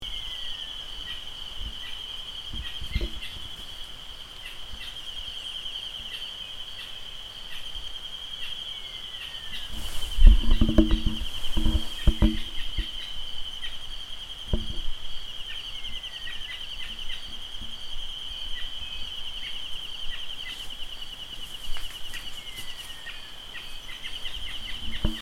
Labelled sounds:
Black-winged Saltator (Saltator atripennis)
- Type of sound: song
- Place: Andes, Heliconia, Antioquia, Colombia
- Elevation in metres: 1900
- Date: 2017-07-02 06:00